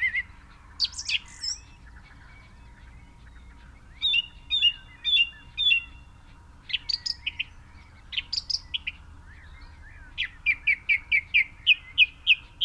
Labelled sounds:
Song Thrush (Turdus philomelos)
- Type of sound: song